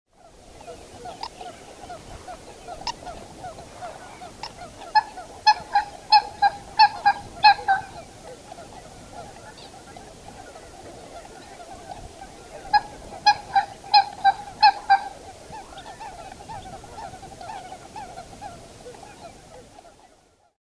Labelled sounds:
White-winged Coot (Fulica leucoptera)
- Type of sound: song
- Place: Bajos Submeridionales (La Costa), rio Saladillo, San Cristobal, Santa Fe, Argentina